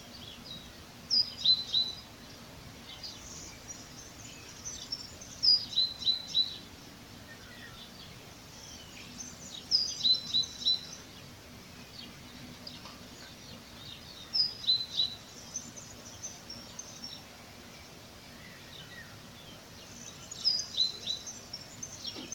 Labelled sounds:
Great Tit (Parus major)
- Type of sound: subsong